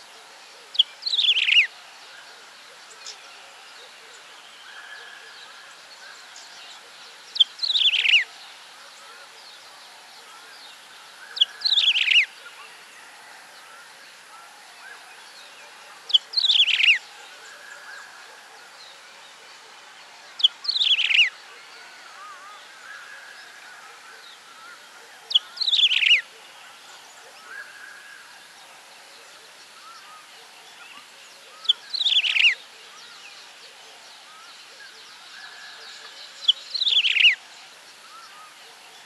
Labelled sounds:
Levaillant's Cisticola (Cisticola tinniens)
- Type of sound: song